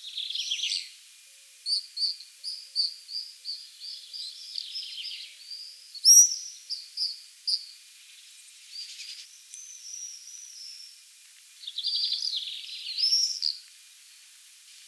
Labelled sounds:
Common Swift (Apus apus)
- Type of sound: flight call